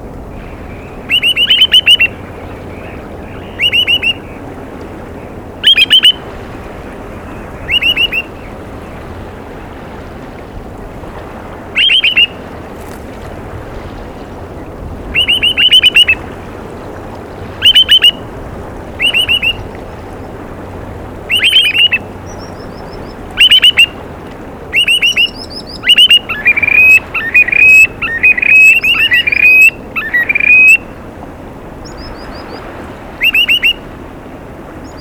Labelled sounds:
Terek Sandpiper (Xenus cinereus)
- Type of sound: call